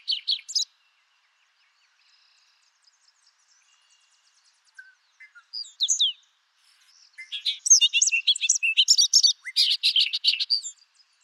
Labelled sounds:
Bobolink (Dolichonyx oryzivorus)
- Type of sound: song